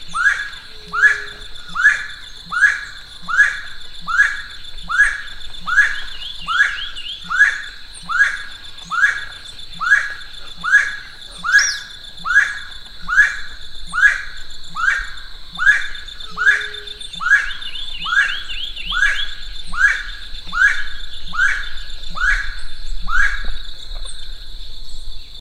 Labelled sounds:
Slaty-breasted Wood Rail (Aramides saracura)
- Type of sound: call